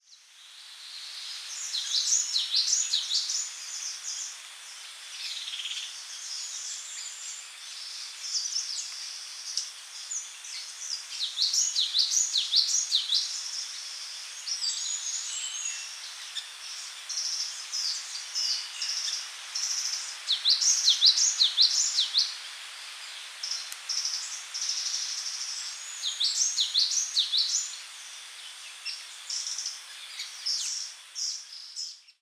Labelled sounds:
Cinereous Tit (Parus cinereus)
- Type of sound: song
- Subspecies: ambiguus
- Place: Silahi Sabungan, Kabupaten Dairi, Sumatera Utara, Indonesia
- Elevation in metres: 1700
- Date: 2019-09-14 10:00